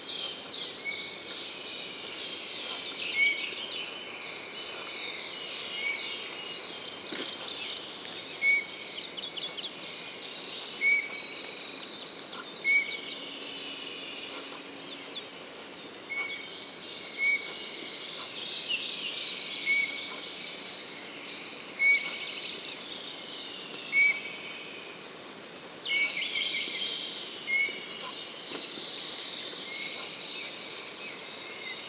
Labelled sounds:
Eurasian Bullfinch (Pyrrhula pyrrhula)
- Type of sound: call